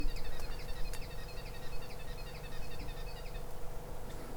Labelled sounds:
Scarlet-bellied Mountain Tanager (Anisognathus igniventris)
- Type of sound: call, song
- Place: Reserva Guaquira, Vereda Pueblo Nuevo, Ubaque, Cundinamarca, Colombia
- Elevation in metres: 2800
- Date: 2020-01-06 07:30